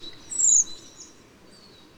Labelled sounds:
Redwing (Turdus iliacus)
- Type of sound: flight call
- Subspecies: iliacus
- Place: Terpitz, Sachsen, Germany
- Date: 2017-03-20